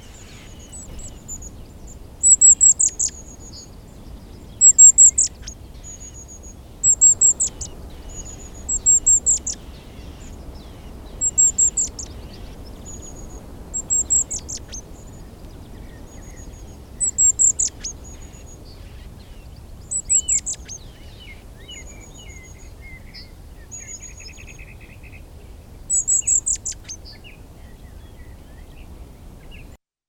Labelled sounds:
Long-tailed Tit (Aegithalos caudatus)